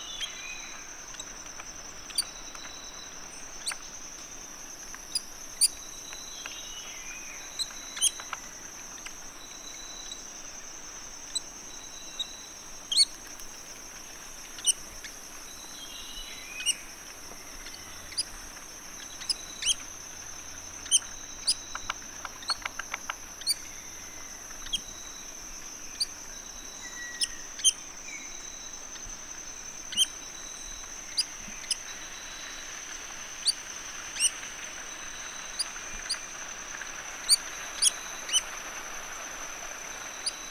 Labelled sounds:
Choco Woodpecker (Veniliornis chocoensis)
- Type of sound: call